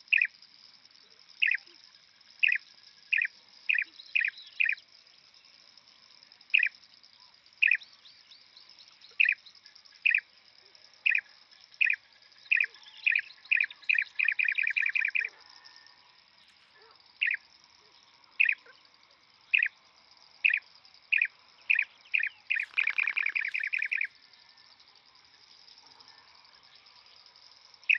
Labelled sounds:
Little Rush Warbler (Bradypterus baboecala)
- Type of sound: song